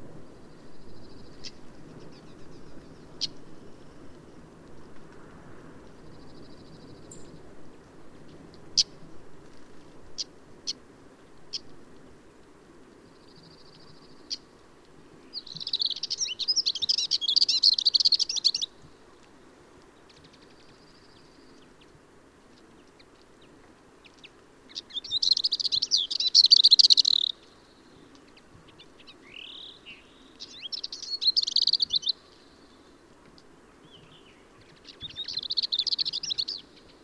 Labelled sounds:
Marmora's Warbler (Curruca sarda)